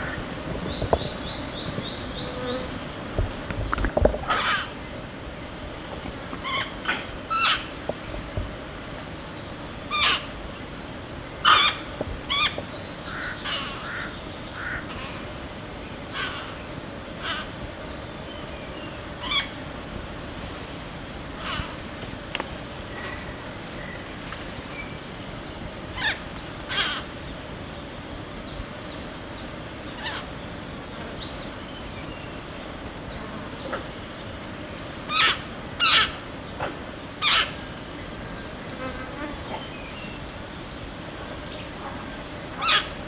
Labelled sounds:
Blue-naped Parrot (Tanygnathus lucionensis)
- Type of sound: call